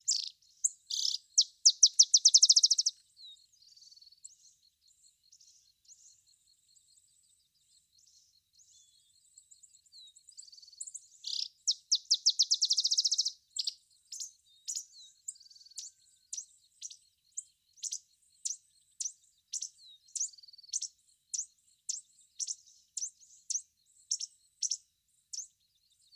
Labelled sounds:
Botteri's Sparrow (Peucaea botterii)
- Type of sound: song
- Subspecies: botterii
- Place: San Pablo Etla, San Pablo Etla, Oaxaca, Mexico
- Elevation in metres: 1700
- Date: 2023-06-28 07:15